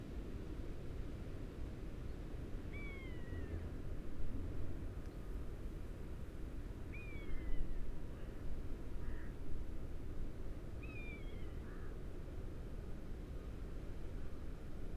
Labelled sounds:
Common Buzzard (Buteo buteo)
- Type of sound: call, flight call
- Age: adult
- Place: Ryedale District (near West Lutton), North Yorkshire, England, United Kingdom
- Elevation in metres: 110
- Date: 2020-12-16 09:16
- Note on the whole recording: Buzzard call ... dpa 4060s in parabolic to MixPre3 ... not edited ... background noise